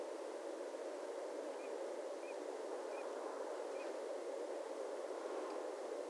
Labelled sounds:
Eurasian Teal (Anas crecca)
- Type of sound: nocturnal flight call
- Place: Avignon, Vaucluse, Provence-Alpes-Côte d'Azur, France
- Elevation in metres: 20
- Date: 2020-04-02 21:00